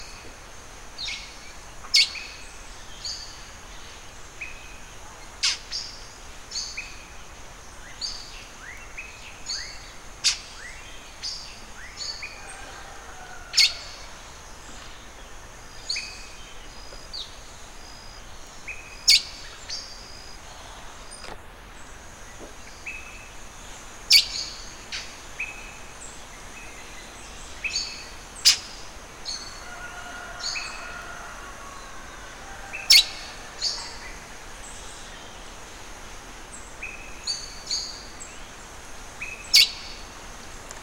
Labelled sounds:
Black-headed Saltator (Saltator atriceps)
- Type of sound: call
- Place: Campamento Río Lacandon, Chiapas, Mexico
- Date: 2003-04-11 12:00
- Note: ID certainty 100%. (Archiv. tape 164 side A track 43 seq. A)